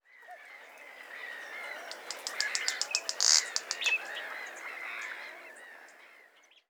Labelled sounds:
Wren-like Rushbird (Phleocryptes melanops)
- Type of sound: call
- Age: adult
- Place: Laguna Batuco, Región Metropolitana, Chile
- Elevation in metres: 480
- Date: 2023-08-14 09:30
- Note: ZOOM0001_Tr1 - Trabajador - Llamado WAV.wav